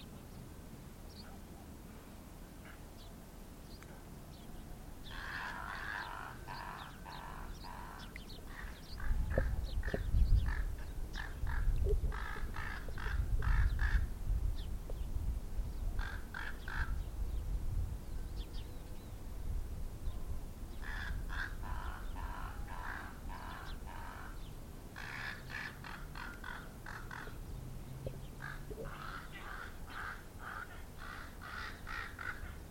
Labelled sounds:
Brown-necked Raven (Corvus ruficollis)
- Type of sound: call